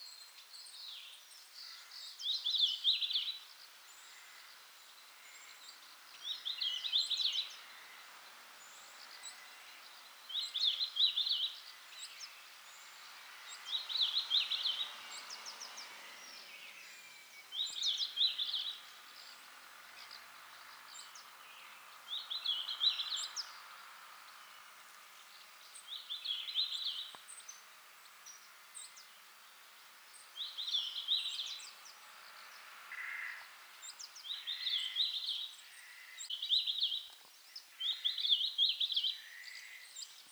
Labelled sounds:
White-browed Bush Robin (Tarsiger indicus)
- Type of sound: song